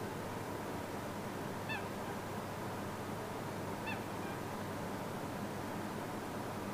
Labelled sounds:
Eurasian Coot (Fulica atra)
- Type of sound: nocturnal flight call
- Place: Montpellier, Hérault, Occitanie, France
- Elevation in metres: 40
- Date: 2021-03-03 22:26